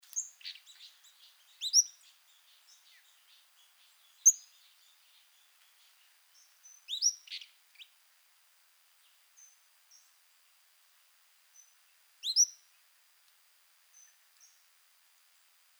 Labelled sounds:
Cordilleran Flycatcher (Empidonax occidentalis)
- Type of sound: call
- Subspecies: hellmayri
- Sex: male
- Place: Crest Trail, Chiricahua Mountains, United States
- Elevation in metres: 2700
- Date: 2010-05-20 09:09
- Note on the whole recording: little growling interaction calls at several points, as well as male position notes